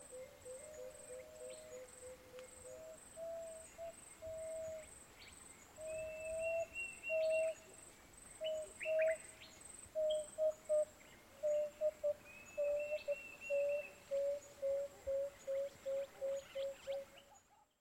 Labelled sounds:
Black-billed Wood Dove (Turtur abyssinicus)
- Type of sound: song
- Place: Dômes de Fabedougou, Comoé, Burkina Faso
- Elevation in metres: 340
- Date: 2017-07-02 09:00
- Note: A common bird in this rocky area